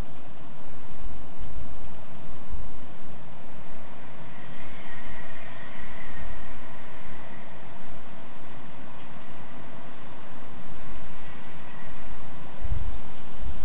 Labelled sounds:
Tawny Owl (Strix aluco)